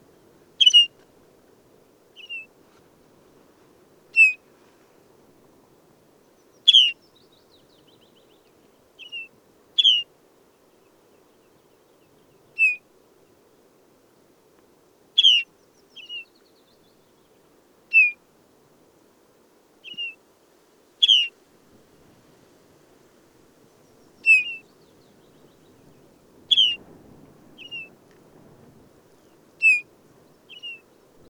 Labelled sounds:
Lapland Longspur (Calcarius lapponicus)
- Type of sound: call